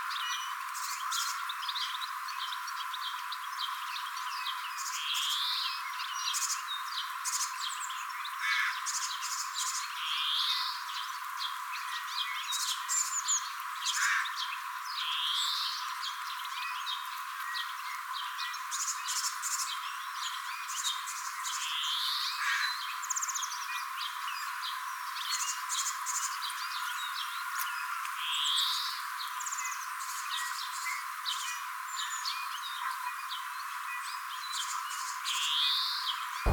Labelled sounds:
Eurasian Blue Tit (Cyanistes caeruleus)
- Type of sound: call